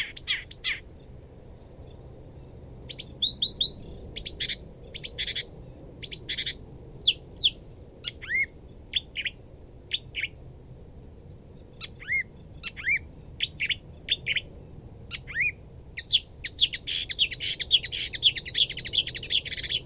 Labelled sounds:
Marsh Warbler (Acrocephalus palustris)
- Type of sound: song